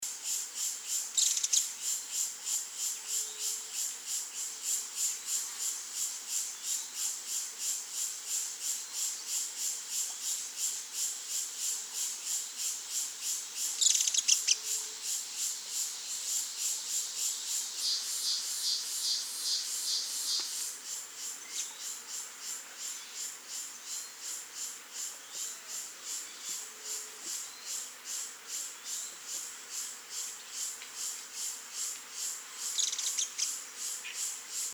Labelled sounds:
Minas Gerais Tyrannulet (Phylloscartes roquettei)
- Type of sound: song
- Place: Pirapora, MG. Córrego dos Ovos, Brazil
- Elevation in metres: 500
- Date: 2002-02-11 12:07
- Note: gallery woodland in caatinga - same bird as recorded earlier